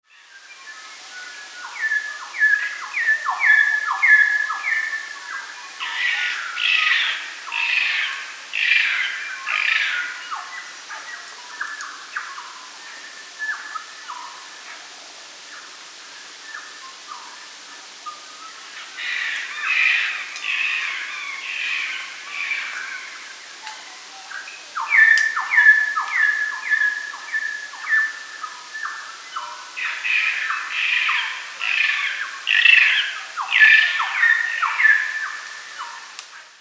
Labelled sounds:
New Zealand Kaka (Nestor meridionalis)
- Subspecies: septentrionalis
- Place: Kapiti Island, New Zealand
- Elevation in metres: 250
- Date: 2011-04-12 08:00
- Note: calls and screams by multiple birds